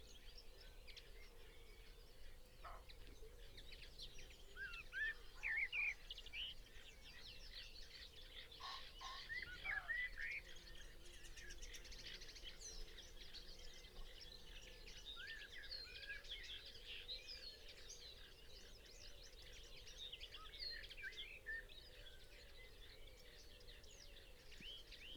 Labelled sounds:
Common Blackbird (Turdus merula)
- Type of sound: song
- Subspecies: merula
- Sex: male
- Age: adult
- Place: Ryedale District (near Helperthorpe), North Yorkshire, England, United Kingdom
- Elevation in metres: 80
- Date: 2020-05-04 05:44
- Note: Blackbird song ... dpa 4060s in parabolic to MixPre3 ... not edited ... background noise ... distant roe deer